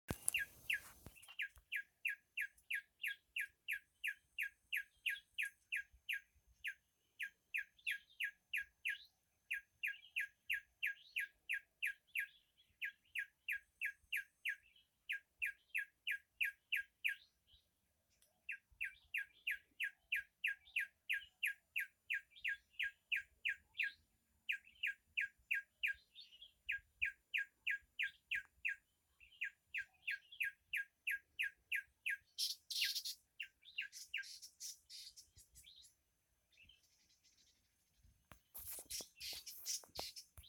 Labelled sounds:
Pin-striped Tit-Babbler (Mixornis gularis)
- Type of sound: call
- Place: Silcoorie Grant, Cachar, Assam, India
- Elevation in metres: 30
- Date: 2018-03-06 07:00